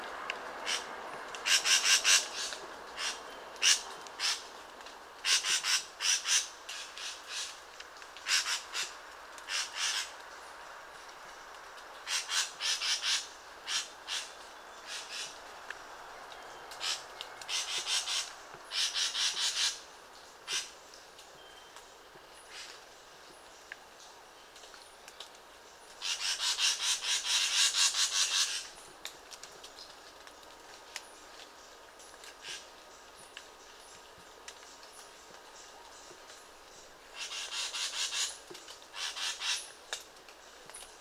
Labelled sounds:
Red-throated Ant Tanager (Habia fuscicauda)
- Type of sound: call
- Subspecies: salvini
- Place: Xalapa-Enríquez, Xalapa, Veracruz, Mexico
- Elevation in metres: 1400
- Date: 2021-01-16 07:30